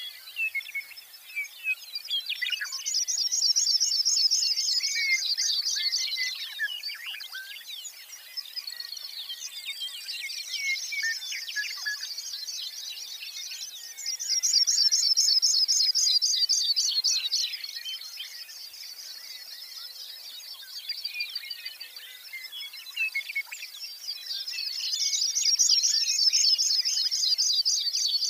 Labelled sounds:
Sprague's Pipit (Anthus spragueii)
- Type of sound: flight song